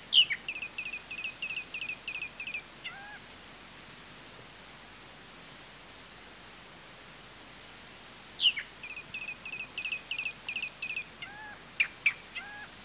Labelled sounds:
Patagonian Mockingbird (Mimus patagonicus)
- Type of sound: song